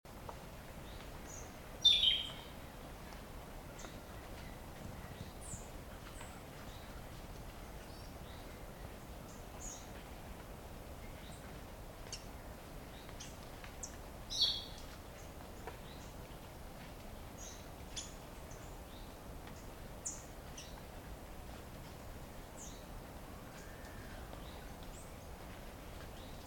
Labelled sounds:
Andean Solitaire (Myadestes ralloides)